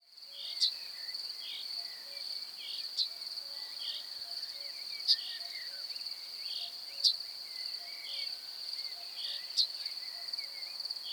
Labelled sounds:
Yellowhammer (Emberiza citrinella)
- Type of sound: call
- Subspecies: citrinella
- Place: Fournels, Lozère, Languedoc-Roussillon Midi-Pyrénées, France
- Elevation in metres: 1000
- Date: 2016-06-03 20:20
- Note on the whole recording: Same bird as XC328075. High-pass filtered (1000Hz, 6dB)